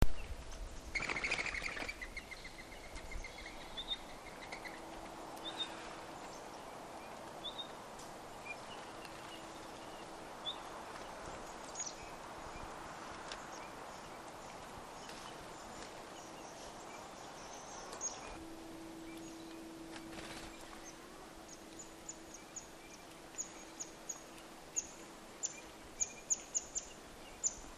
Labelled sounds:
Pine Grosbeak (Pinicola enucleator)
- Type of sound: call
- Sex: female, male
- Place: 821, rue du Bourg-Talon, Québec, Qc., Canada
- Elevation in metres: 220
- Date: 2019-01-17 09:30
- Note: Oiseaux présents aux mangeoires en train de se nourrir. Au début de l'enregistrement, une Tourterelle triste s'envole. Aussi Mésanges à têtes noires et écureuils